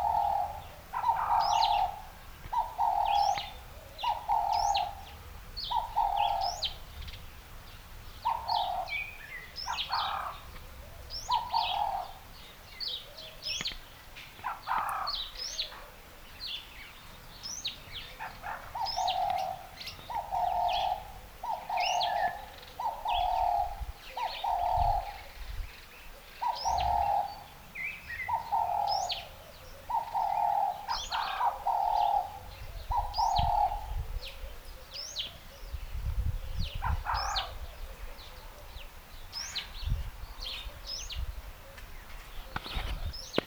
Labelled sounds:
Ring-necked Dove (Streptopelia capicola)